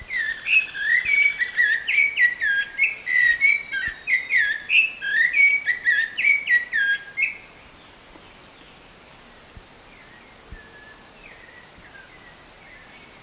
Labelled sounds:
Rufous-bellied Thrush (Turdus rufiventris)
- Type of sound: song